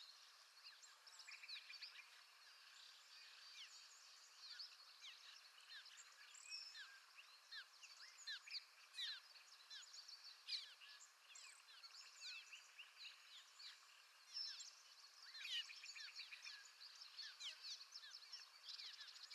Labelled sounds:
American Cliff Swallow (Petrochelidon pyrrhonota)
- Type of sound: call